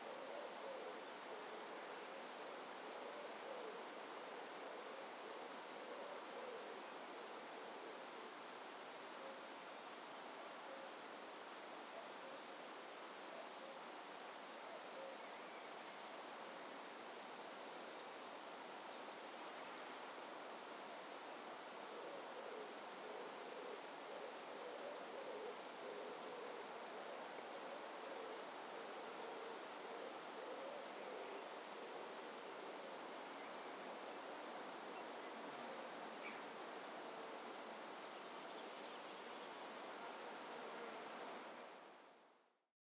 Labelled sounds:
Common Chaffinch (Fringilla coelebs)
- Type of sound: call